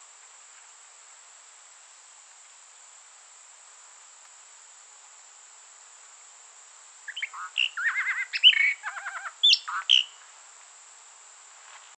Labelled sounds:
Blue Mockingbird (Melanotis caerulescens)
- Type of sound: song